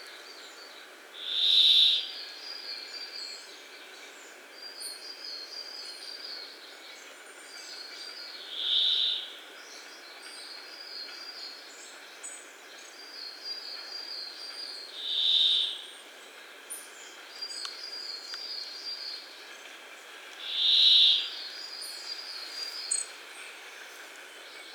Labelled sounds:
Dark-sided Flycatcher (Muscicapa sibirica)